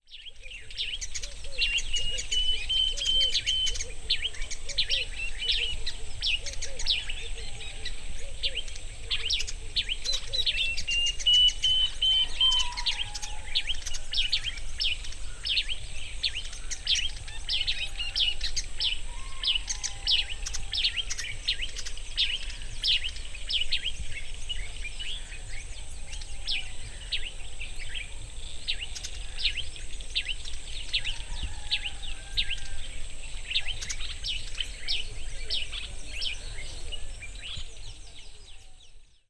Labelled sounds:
Red-faced Cisticola (Cisticola erythrops)
- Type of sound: call, song
- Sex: female, male
- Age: adult
- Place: New Tafo Akyem, Abuakwa North, Eastern Region, Ghana
- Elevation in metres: 190
- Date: 2023-08-20 06:00
- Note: Varied song (and calls?) from at least three birds on marshy edge